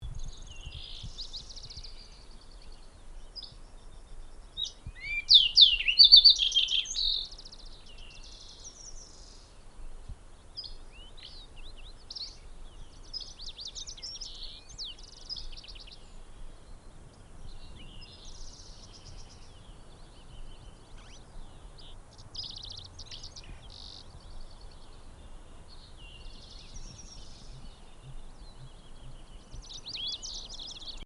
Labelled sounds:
Thick-billed Fox Sparrow (Passerella megarhyncha)
- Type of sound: song
- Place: Toiyabe National Forest (near Markleeville), Alpine, California, United States
- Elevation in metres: 2500
- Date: 2013-06-22 06:00